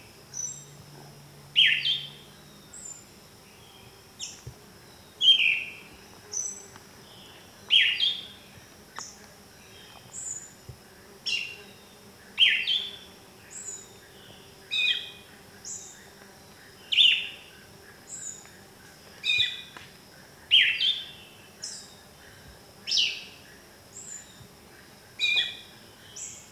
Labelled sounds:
Yellow-legged Thrush (Turdus flavipes)
- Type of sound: song